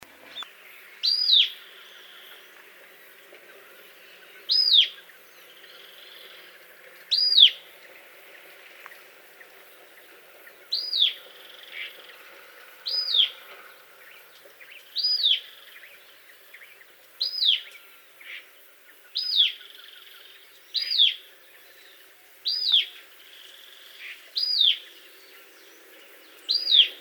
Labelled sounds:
Stripe-backed Antbird (Myrmorchilus strigilatus)
- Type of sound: call
- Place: West of Jeremoabo, Bahia, Brazil
- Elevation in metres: 280
- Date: 2004-03-25 07:31